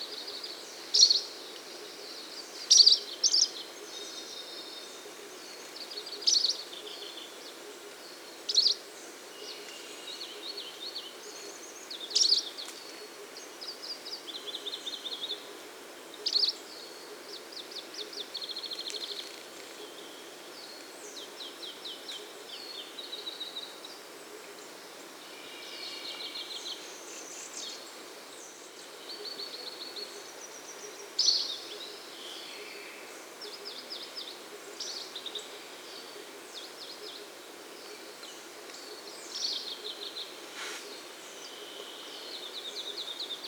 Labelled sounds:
Two-barred Warbler (Phylloscopus plumbeitarsus)
- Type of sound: call
- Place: Road to Teplie Ozera, Irkutsk Oblast, Russian Federation
- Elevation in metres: 480
- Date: 2019-06-20 05:00